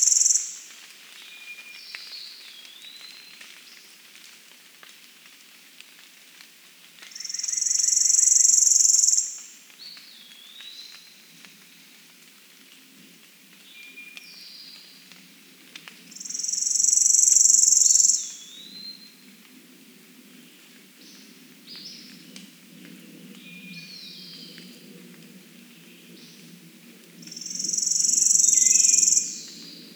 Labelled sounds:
Worm-eating Warbler (Helmitheros vermivorum)
- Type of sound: song